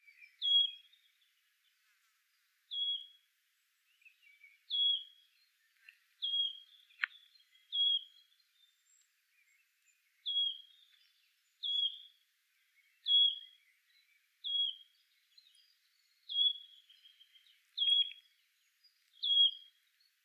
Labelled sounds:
Wood Warbler (Phylloscopus sibilatrix)
- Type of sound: alarm call
- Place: Neustadt bei Coburg, Oberfranken, Bayern, Germany
- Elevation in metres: 340
- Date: 2022-05-19 17:00